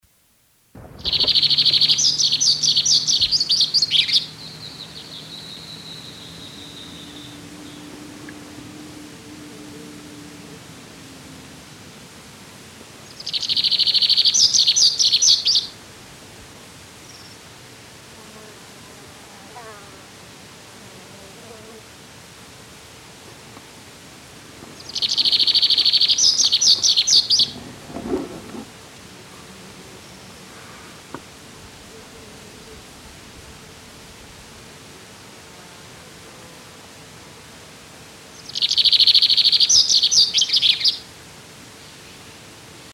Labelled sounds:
Greenish Yellow Finch (Sicalis olivascens)
- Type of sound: song
- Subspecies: olivascens
- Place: Chuquisaca: Cerro Huayra Huasi, Bolivia
- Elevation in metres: 3450
- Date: 1995-04-12 08:45
- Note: Arid Polylepis scrub. Ref.: NK CXIIA 393-405